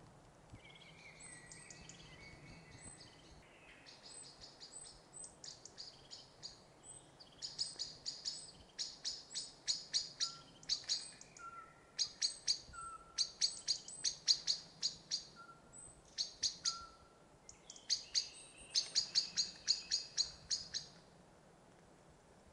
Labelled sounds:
Eurasian Pygmy Owl (Glaucidium passerinum)
- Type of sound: song